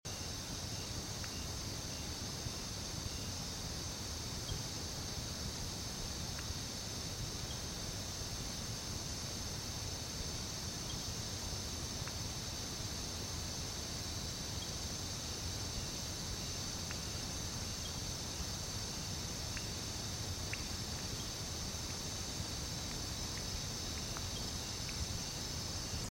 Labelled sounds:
Blackish Nightjar (Nyctipolus nigrescens)
- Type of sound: single notes
- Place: 32 km W Santa Elena de Uairén, Bolívar, Venezuela
- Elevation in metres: 1010
- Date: 1984-04-13
- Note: Quiet bubble-popping noises of bird sitting in the road